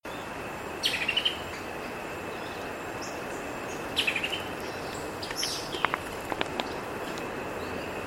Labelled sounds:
Black-throated Shrike-Tanager (Lanio aurantius)
- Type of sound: call
- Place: Omega Lodge, El Naranjo, La Ceiba, Honduras
- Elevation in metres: 220
- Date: 2017-04-04 10:30
- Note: Only birds seen were a pair of Black-throated Shrike-Tanager. But recording doesnt seem to match the bird